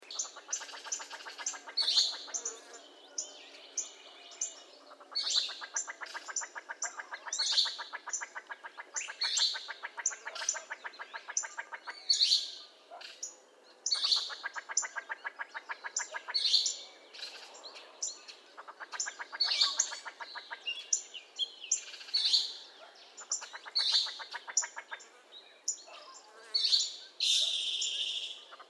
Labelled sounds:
Elegant Trogon (Trogon elegans)
- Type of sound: call, song
- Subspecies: canescens
- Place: Arroyo Uvalama, Álamos, Sonora, Mexico
- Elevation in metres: 400
- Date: 2019-07-27 06:31